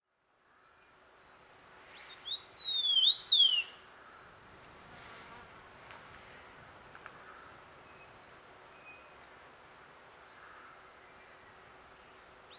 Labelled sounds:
Sunda Bush Warbler (Horornis vulcanius)
- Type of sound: song
- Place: Gunung Alab Tambunan Substation, Crocker Range National Park, Sabah, Malaysia
- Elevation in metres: 1900
- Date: 2017-12-27 09:37